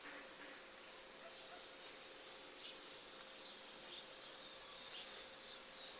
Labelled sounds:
Chestnut-backed Tanager (Stilpnia preciosa)
- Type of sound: song
- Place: Sitio Tomio, Salete, Santa Catarina State, Brazil
- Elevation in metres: 460
- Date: 2012-06-05 15:44